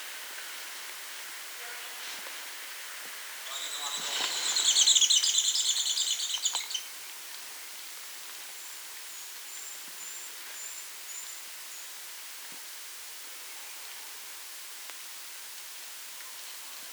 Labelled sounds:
Eurasian Treecreeper (Certhia familiaris)
- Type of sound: alarm call, call
- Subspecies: corsa
- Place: Quenza, Corse-du-Sud, Corse, France
- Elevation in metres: 1200
- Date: 2019-04-06 07:00